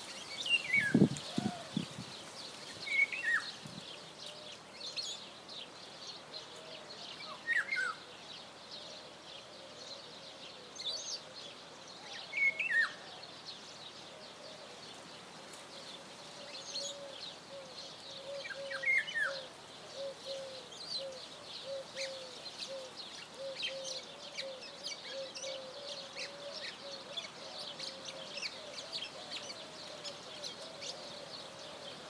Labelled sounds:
Eurasian Golden Oriole (Oriolus oriolus)
- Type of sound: song